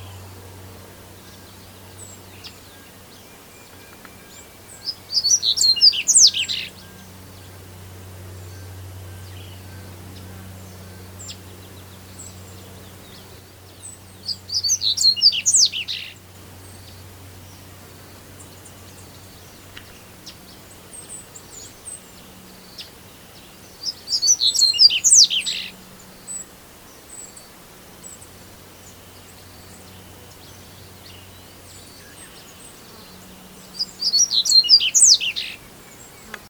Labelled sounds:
Yellow-bellied Seedeater (Sporophila nigricollis)
- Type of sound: song